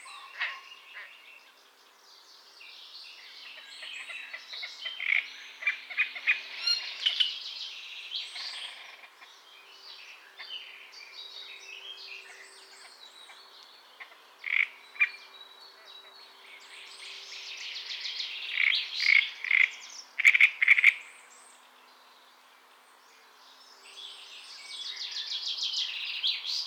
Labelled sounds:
Great Reed Warbler (Acrocephalus arundinaceus)